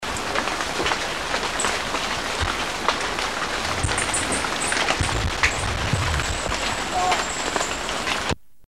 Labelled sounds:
Pearled Treerunner (Margarornis squamiger)
- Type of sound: call
- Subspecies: perlatus
- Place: Entre La Romelia y El Planchon (PNN Munchique), Charguayaco, Vereda La Romelia, Mpio El Tambo, Cauca, Colombia
- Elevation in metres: 2300
- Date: 2000-09-27 16:47
- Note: Original cuts